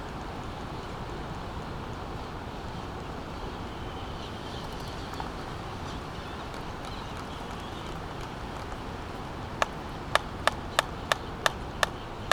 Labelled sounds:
Laysan Albatross (Phoebastria immutabilis)
- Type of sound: display